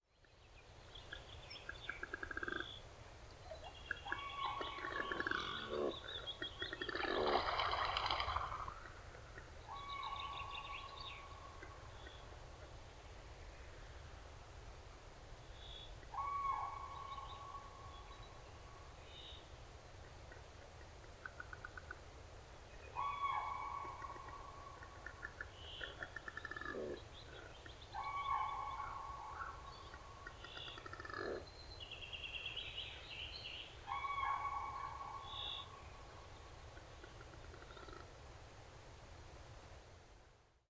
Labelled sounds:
Smew (Mergellus albellus)
- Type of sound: song
- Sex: male
- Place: Malå Municipality, Västerbottens län, Sweden
- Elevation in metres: 380
- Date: 2020-05-26 04:30
- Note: Ecxerpt from multiday unattended recording session in breeding area